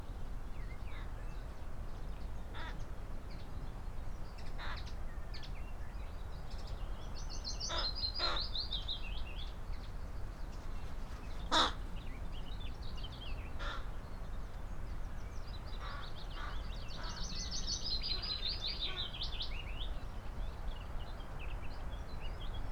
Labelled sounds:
Rook (Corvus frugilegus)
- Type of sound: call, flight call
- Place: Ryedale District (near West Lutton), North Yorkshire, England, United Kingdom
- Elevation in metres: 100
- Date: 2020-04-22 07:10